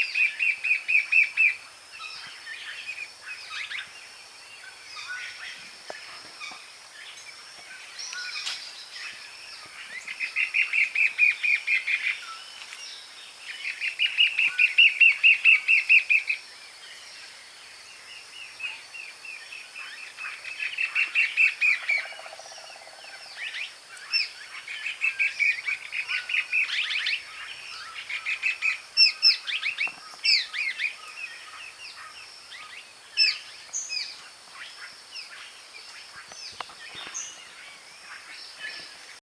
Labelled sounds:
Silvery-flanked Antwren (Myrmotherula luctuosa)